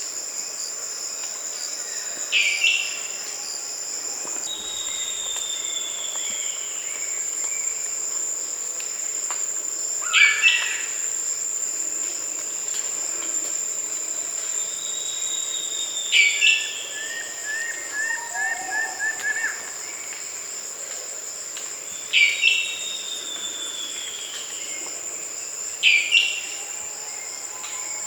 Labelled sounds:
Dwarf Tyrant-Manakin (Tyranneutes stolzmanni)
- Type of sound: song